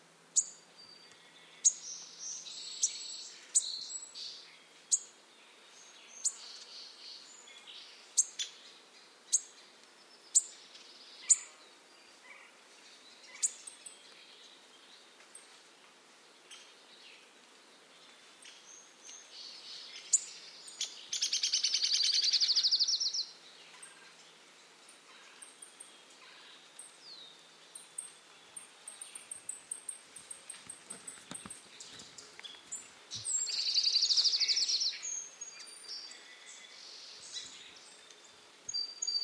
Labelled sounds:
Lucy's Warbler (Leiothlypis luciae)